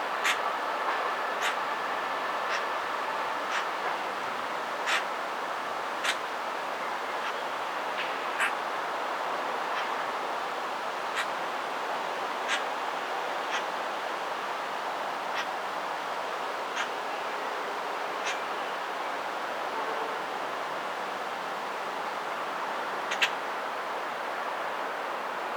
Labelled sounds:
Eurasian Magpie (Pica pica)
- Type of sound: call